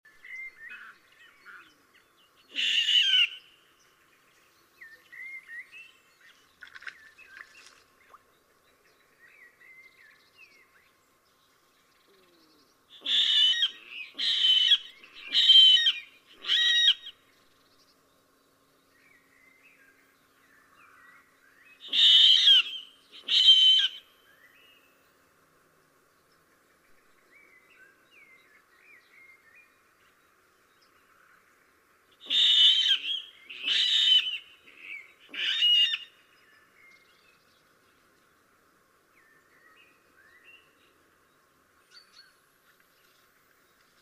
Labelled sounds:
Water Rail (Rallus aquaticus)
- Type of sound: call
- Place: Amperna, Brevik, Västergötland, Sweden
- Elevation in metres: 1
- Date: 2008-03-16